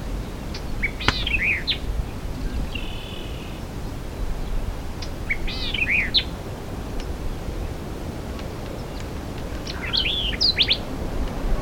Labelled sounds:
White-eyed Vireo (Vireo griseus)
- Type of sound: song